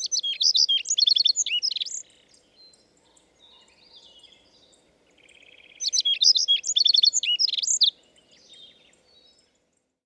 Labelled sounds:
Yellow-throated Bunting (Emberiza elegans)
- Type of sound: song